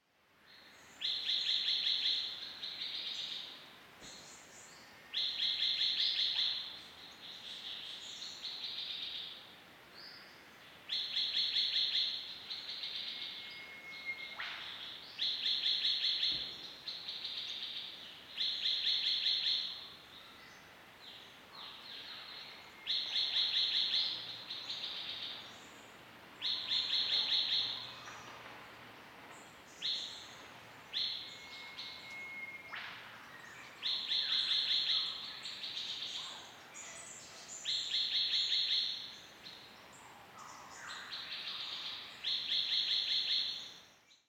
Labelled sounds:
Australian Logrunner (Orthonyx temminckii)
- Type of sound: song
- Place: Border Ranges National Park (near Border Ranges), New South Wales, Australia
- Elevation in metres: 800
- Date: 2013-07-16 10:00